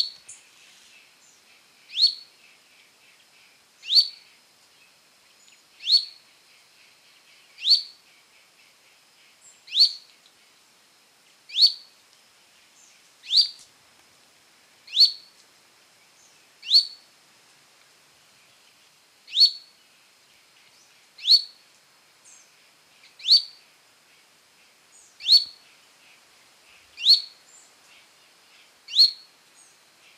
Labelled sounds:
Yellow-olive Flatbill (Tolmomyias sulphurescens)
- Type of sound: call